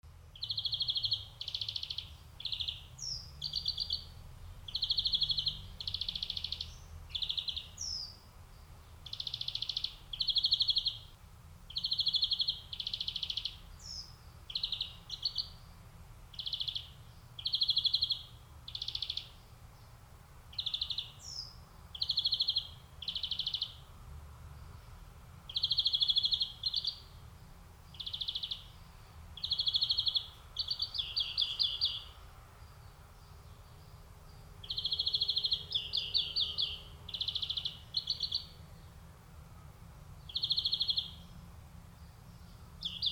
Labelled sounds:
European Greenfinch (Chloris chloris)
- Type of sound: song
- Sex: male
- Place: Córdoba, Córdoba, Andalucía, Spain
- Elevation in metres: 110
- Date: 2018-04-28
- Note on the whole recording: Grabado en la azotea de mi bloque de pisos. Vivo cerca de una zona ajardinada y a menudo diversas aves utilizan la azotea como cantadero. El patio hace caja de resonancia ayudándome a realizar buenas grabaciones